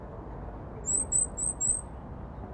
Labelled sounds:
Goldcrest (Regulus regulus)
- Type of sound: song
- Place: Mykolaiv, Mykolaivs'kyi district, L'vivs'ka oblast, Ukraine
- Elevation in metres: 280
- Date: 2022-10-31 08:30